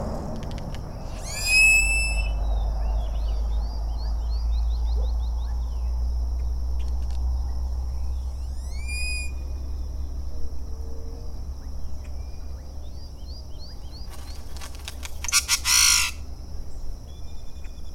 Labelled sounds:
Great-tailed Grackle (Quiscalus mexicanus)
- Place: Belmopan, Cayo District, Belize
- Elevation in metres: 60
- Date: 2022-02-26 07:00